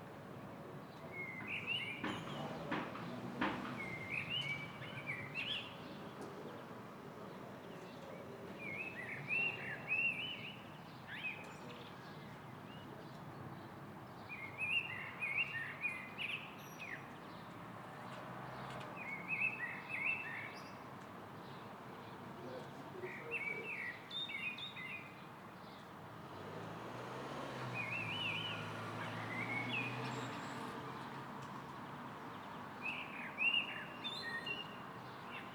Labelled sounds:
Common Blackbird (Turdus merula)
- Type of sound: song